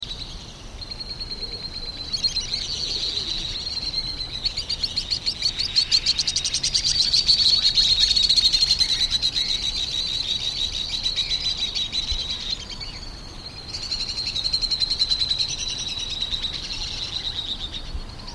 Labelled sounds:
White-throated Swift (Aeronautes saxatalis)
- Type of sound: call
- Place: Colorado Springs, CO, United States
- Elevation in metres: 2100
- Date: 2009-06-28 07:30
- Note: birds in flight